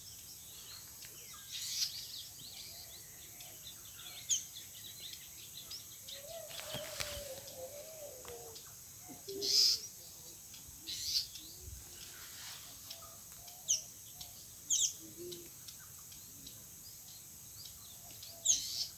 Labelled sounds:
Broad-billed Flycatcher (Myiagra ruficollis)
- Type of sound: song
- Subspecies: mimikae
- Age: adult
- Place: Fogg Dam, Litchfield Municipality, Northern Territory, Australia
- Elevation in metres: 10
- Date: 2023-02-04 17:01
- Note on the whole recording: vocalisations from birds interacting with one another in tree branches (not mangroves); same birds as in XC780373